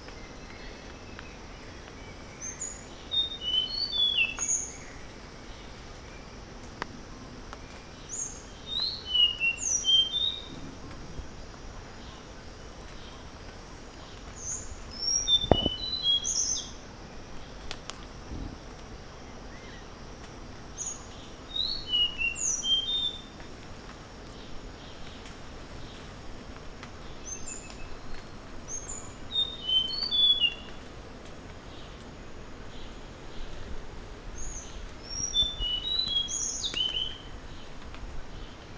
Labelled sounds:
Large Blue Flycatcher (Cyornis magnirostris)
- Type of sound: song